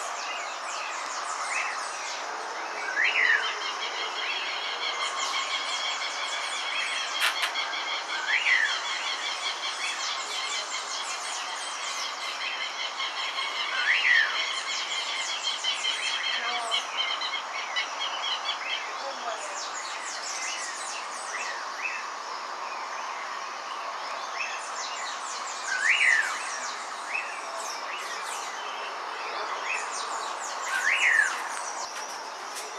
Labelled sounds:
Pauraque (Nyctidromus albicollis)
- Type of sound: song